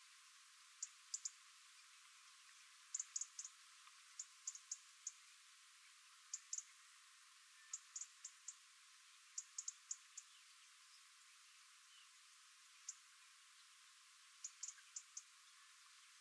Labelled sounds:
European Robin (Erithacus rubecula)
- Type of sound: call